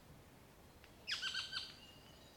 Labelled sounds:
Eurasian Golden Oriole (Oriolus oriolus)
- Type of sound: call
- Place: Gmina Bojanowo (near Gościejewice), Powiat rawicki, Wielkopolskie, Poland
- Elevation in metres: 100
- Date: 2021-06-21 07:28
- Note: Small mixed wood patch in farmland. Recorder Zoom H1n. No edit